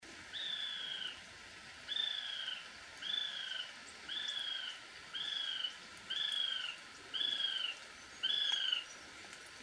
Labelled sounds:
Pale-bellied Tapaculo (Scytalopus griseicollis)
- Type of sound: song
- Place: Bogotá, Cerros orientales, Pico Águila, Senderos NE a SE de Monserrate, Colombia
- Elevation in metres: 2750
- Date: 2020-06-28 06:06